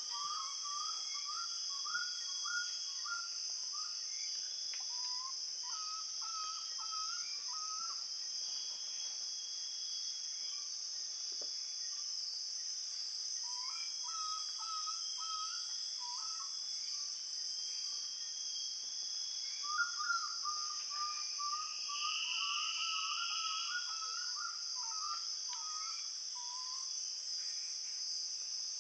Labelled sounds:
Oriental Bay Owl (Phodilus badius)
- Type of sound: call